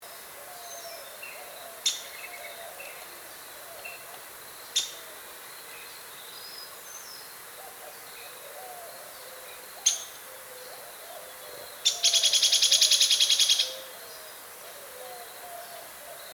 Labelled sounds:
Ladder-backed Woodpecker (Dryobates scalaris)
- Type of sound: call
- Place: Cibola Valley Conservation Area, La Paz County, Arizona, United States
- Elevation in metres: 80
- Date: 2020-04-23 06:00